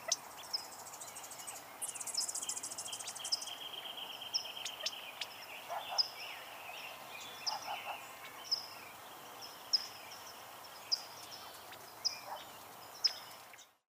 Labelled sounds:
California Quail (Callipepla californica)
- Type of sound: call